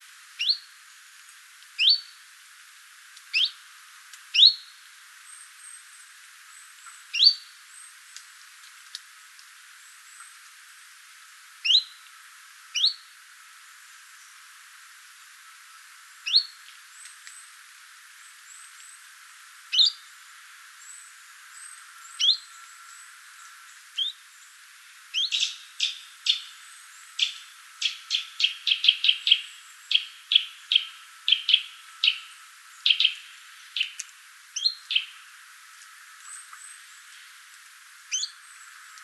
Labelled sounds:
Common Chiffchaff (Phylloscopus collybita)
- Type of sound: call
- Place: Siebentischwald, Augsburg, Bavarian Swabia, Bavaria, Germany
- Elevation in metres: 500
- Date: 2014-09-17 10:30